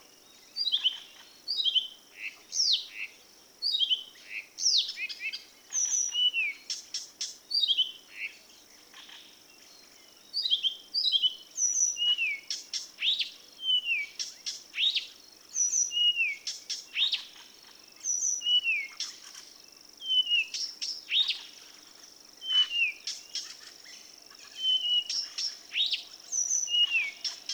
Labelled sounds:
Blyth's Reed Warbler (Acrocephalus dumetorum)